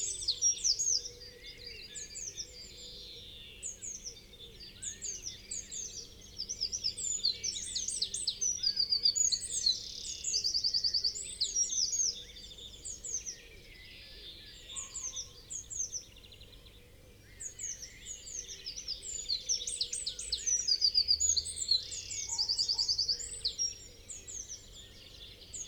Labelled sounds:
Eurasian Wren (Troglodytes troglodytes)
- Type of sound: song